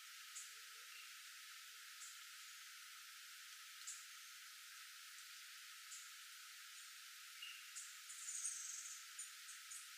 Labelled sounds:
Hooded Tanager (Nemosia pileata)
- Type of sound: call, song
- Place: Jaboticabal, São Paulo, Brazil
- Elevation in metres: 600
- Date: 2022-08-21 09:42